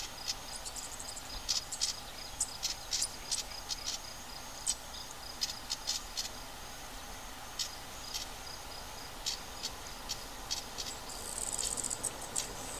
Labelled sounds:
Yellow-crowned Bishop (Euplectes afer)